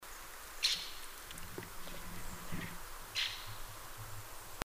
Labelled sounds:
Great Spotted Woodpecker (Dendrocopos major)
- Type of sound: call
- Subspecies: major
- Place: North of Białowieża, Poland
- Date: 2009-12-06 12:00